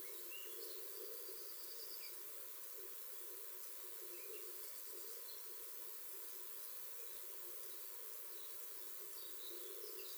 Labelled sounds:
Eurasian Blackcap (Sylvia atricapilla)
- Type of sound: song